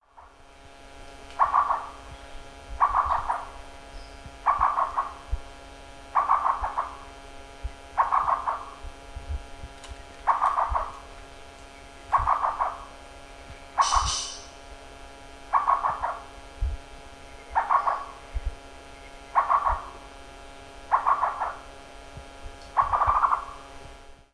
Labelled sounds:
Black-tailed Trogon (Trogon melanurus)
- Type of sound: call
- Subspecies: melanurus
- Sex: male
- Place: Reserva Biologica do Gurupi, Brazil
- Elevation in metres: 190
- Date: 2017-12-09 08:30